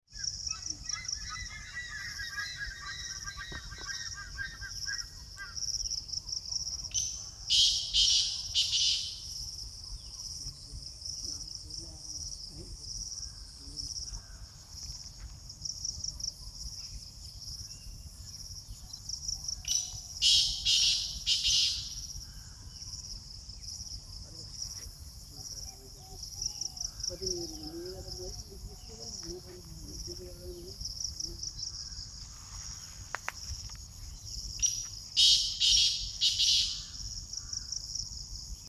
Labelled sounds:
Black Francolin (Francolinus francolinus)
- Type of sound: call
- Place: 20, 000 Lake, Barandabhar Corridor Forest, Chitwan, Nepal
- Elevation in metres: 200
- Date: 2016-07-09 09:30